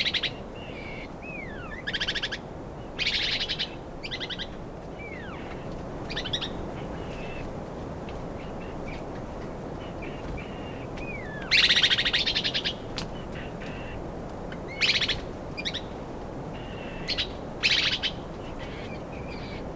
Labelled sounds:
Western Fire-eye (Pyriglena maura)